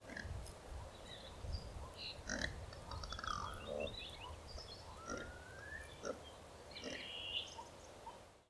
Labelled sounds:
Smew (Mergellus albellus)
- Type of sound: song
- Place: Malå Municipality, Västerbottens län, Sweden
- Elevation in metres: 380
- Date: 2020-05-25 07:00